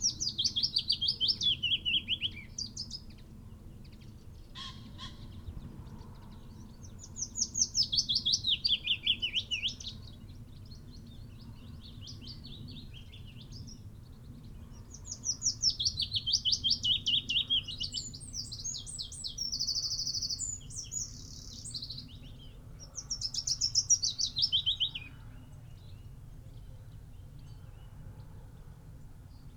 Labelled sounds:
Willow Warbler (Phylloscopus trochilus)
- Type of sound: song